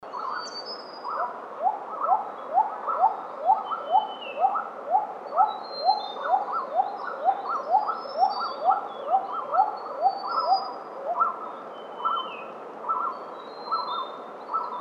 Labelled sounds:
Little Cuckoo-Dove (Macropygia ruficeps)
- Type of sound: song
- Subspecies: malayana
- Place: Hulu Selangor District, Selangor, Malaysia
- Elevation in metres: 1700
- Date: 2020-01-25 09:05